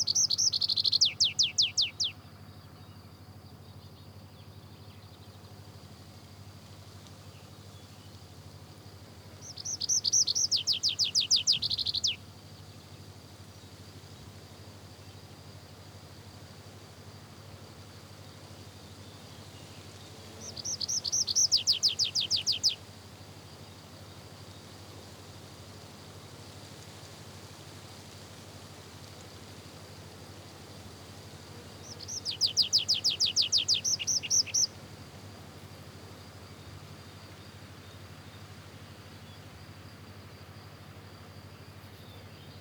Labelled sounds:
Tree Pipit (Anthus trivialis)
- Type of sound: song